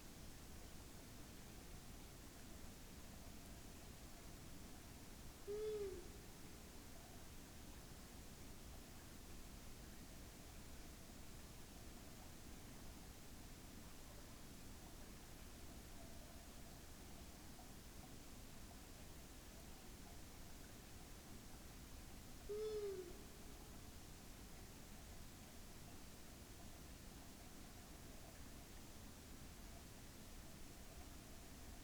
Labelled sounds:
Long-eared Owl (Asio otus)